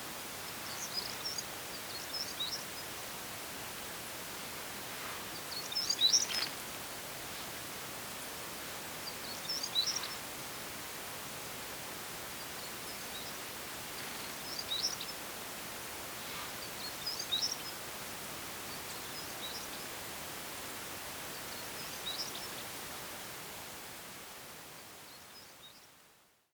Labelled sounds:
European Stonechat (Saxicola rubicola)
- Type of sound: song